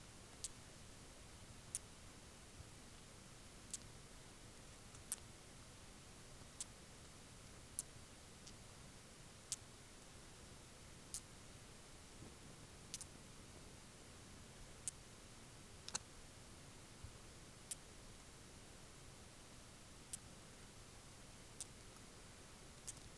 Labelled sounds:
Speckled Bush-cricket (Leptophyes punctatissima)
- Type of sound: calling song
- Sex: male
- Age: adult
- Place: Malden, Heumensoord, Netherlands
- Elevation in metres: 21
- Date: 1993-07-30
- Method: studio recording
- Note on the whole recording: 3m, roep, storing?, 20°C, setting:10